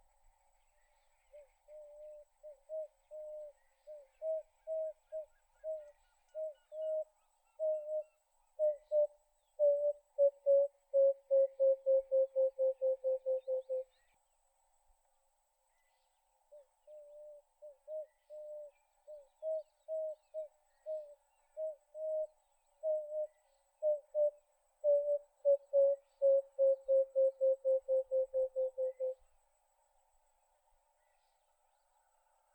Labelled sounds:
Emerald-spotted Wood Dove (Turtur chalcospilos)
- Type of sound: song
- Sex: male
- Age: adult
- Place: Punda Maria area, Kruger National Park, Limpopo, South Africa
- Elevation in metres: 480
- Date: 2020-02-23 07:00
- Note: Single male singing from a small Mopane tree